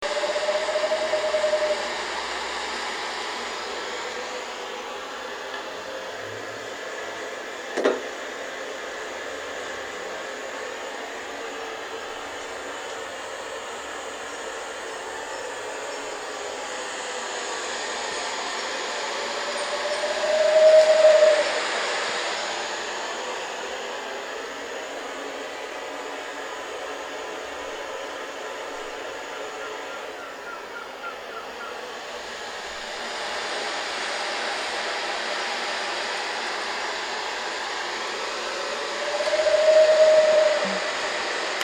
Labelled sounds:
Scaled Antpitta (Grallaria guatimalensis)
- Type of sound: song
- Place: EL PADMI, ZAMORA CHINCHIPE, Ecuador
- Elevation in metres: 850
- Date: 2001-02-25 08:00